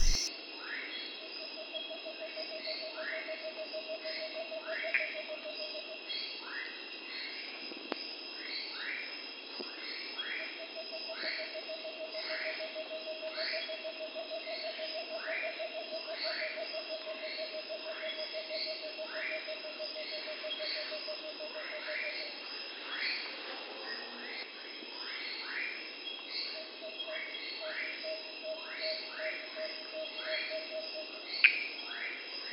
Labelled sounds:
Tawny-bellied Screech Owl (Megascops watsonii)
- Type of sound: song
- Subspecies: usta
- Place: Garimpinho, Araguaína, TO, Brazil
- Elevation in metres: 190
- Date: 2013-11-27 05:30
- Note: land forest